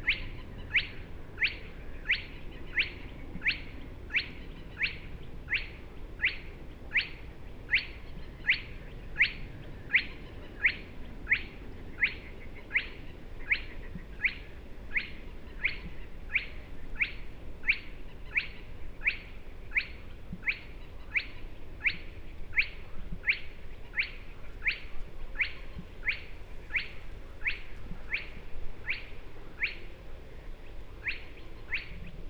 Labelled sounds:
Spotted Crake (Porzana porzana)
- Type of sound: song